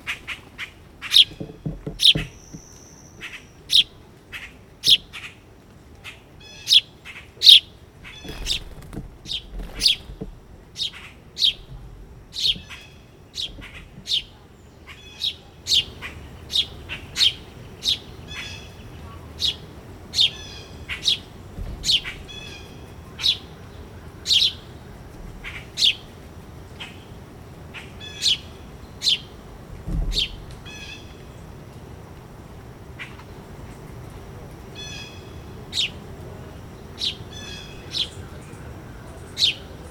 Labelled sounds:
House Sparrow (Passer domesticus)